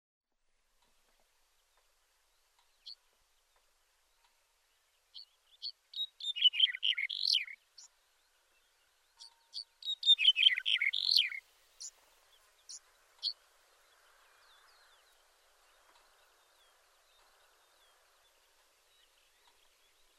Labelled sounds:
Black-headed Bunting (Emberiza melanocephala)
- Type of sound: song
- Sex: male
- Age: adult
- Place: Kakheti, Georgia
- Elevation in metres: 500
- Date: 2022-05-10 09:00